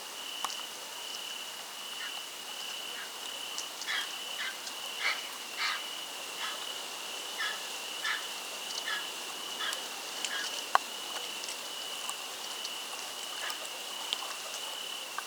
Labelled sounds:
Griffon Vulture (Gyps fulvus)
- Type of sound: call